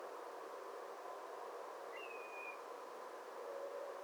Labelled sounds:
Grey Plover (Pluvialis squatarola)
- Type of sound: nocturnal flight call
- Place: Bielefeld, North Rhine-Westphalia, Germany
- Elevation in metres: 110
- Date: 2021-08-27 00:22